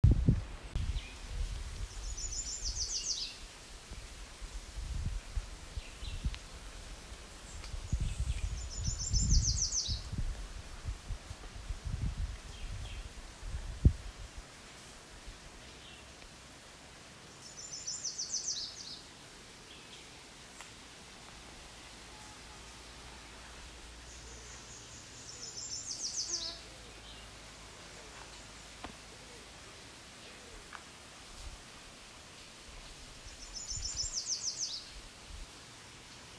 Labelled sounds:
Mangrove Warbler (Setophaga petechia)
- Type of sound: song
- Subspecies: petechia
- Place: Swanns, Saint Andrew, Barbados
- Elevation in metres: 100
- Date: 2018-07-28 12:40